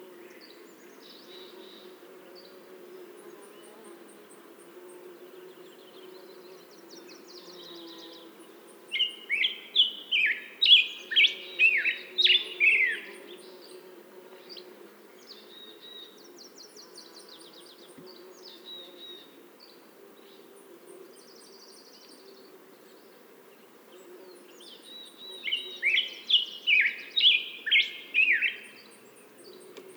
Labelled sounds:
Black-headed Grosbeak (Pheucticus melanocephalus)
- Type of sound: song